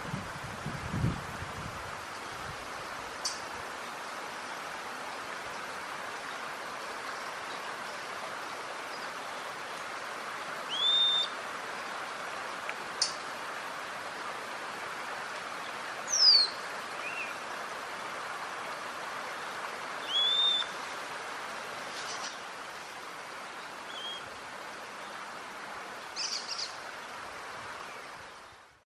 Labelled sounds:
Southern Beardless Tyrannulet (Camptostoma obsoletum)
- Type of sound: call